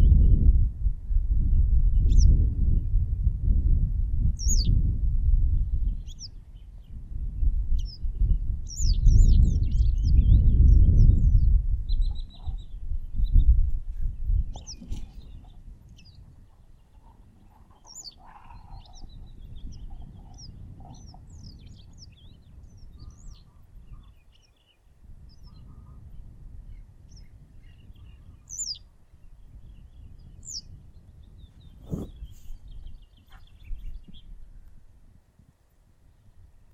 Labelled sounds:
Western Yellow Wagtail (Motacilla flava)